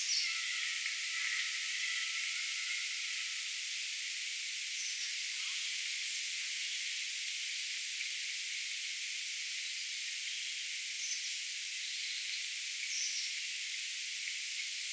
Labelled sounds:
European Crested Tit (Lophophanes cristatus)
- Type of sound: call